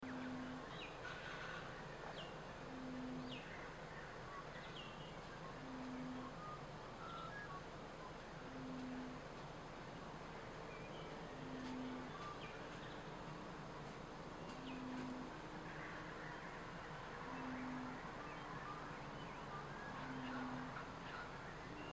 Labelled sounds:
Common Bronzewing (Phaps chalcoptera)
- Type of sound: call
- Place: Anglesea, Victoria, Australia
- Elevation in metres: 10
- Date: 2015-10-24 07:00
- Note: A male calling from a pine tree in a suburban backyard